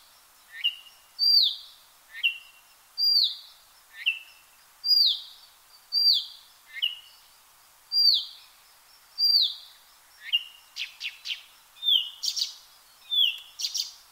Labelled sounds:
Blyth's Reed Warbler (Acrocephalus dumetorum)